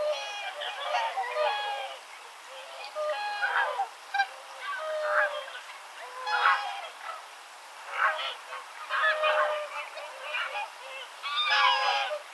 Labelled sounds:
Whooper Swan (Cygnus cygnus)